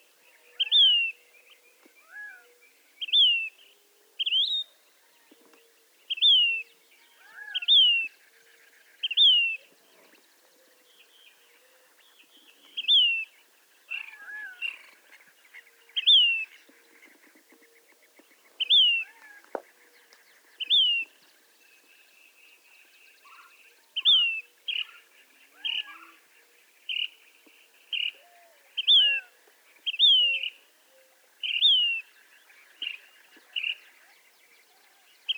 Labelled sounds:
Say's Phoebe (Sayornis saya)
- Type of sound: song